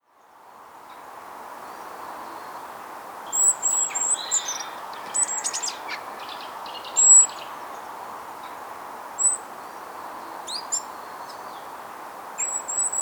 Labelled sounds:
Goldcrest (Regulus regulus)
- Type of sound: call, song, subsong
- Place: Coombe Country park, Coventry, Warwickshire, England, United Kingdom
- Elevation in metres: 80
- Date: 2021-03-16 15:49